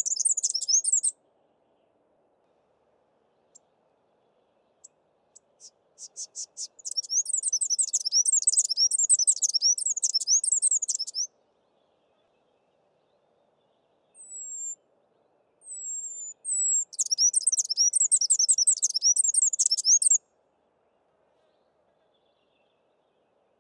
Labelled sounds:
Southern Double-collared Sunbird (Cinnyris chalybeus)
- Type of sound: song